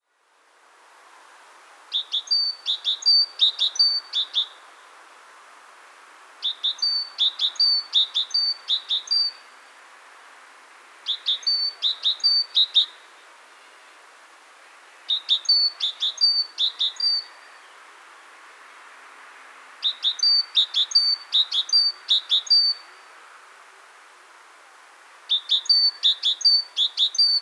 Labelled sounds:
Great Tit (Parus major)
- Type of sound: song
- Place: Tychy, Tychy, śląskie, Poland
- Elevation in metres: 260
- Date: 2020-03-01 16:50